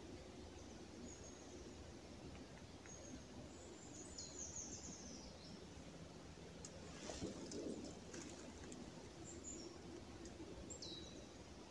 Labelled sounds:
Eurasian Treecreeper (Certhia familiaris)